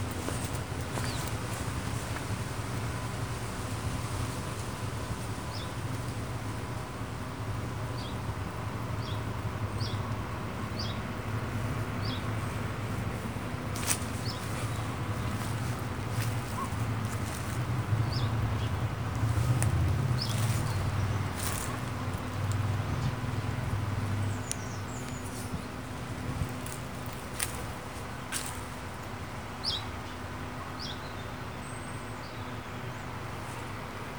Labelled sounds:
Common Chiffchaff (Phylloscopus collybita)
- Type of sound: call
- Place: Velletri, Città Metropolitana di Roma, Lazio, Italy
- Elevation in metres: 200
- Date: 2016-11-12 15:00